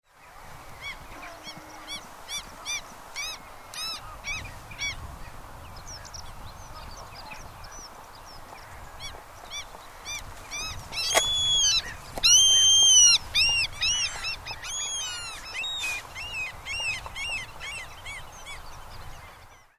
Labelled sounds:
Common Gull (Larus canus)
- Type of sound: Call
- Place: Zoetermeerse Meerpolder, Stompwijk, ZH, Netherlands
- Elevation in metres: -5
- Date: 2011-03-14 11:45
- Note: Second series is a full Long-call. [52.084, 4.457]